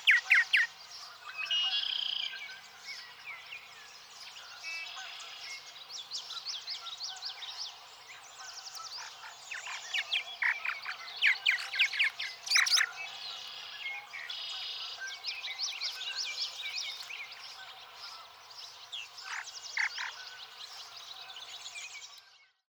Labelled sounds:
Purple Martin (Progne subis)
- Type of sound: song